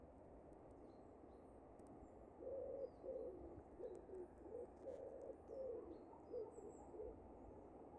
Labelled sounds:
Common Wood Pigeon (Columba palumbus)
- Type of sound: song
- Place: Fillaboa, Salvaterra de Miño, Pontevedra, Galicia, Spain
- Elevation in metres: 10
- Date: 2023-08-07 09:45